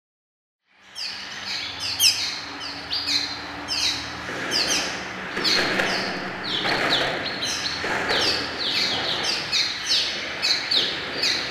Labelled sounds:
Cave Swallow (Petrochelidon fulva)
- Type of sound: call, flight call
- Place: SW 216th Street by SR 821, Cutler Ridge, Miami-Dade County, Florida, United States
- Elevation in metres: 0
- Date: 2014-05-24 08:10
- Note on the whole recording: dozens flying and in nests, under low bridge over canal